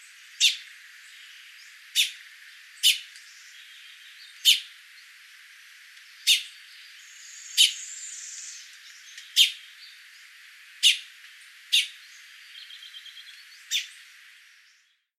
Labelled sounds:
Lemon-rumped Tanager (Ramphocelus icteronotus)
- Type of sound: call
- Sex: male
- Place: Mindo, Pichincha, Ecuador
- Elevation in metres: 1200
- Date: 2015-04-10 09:00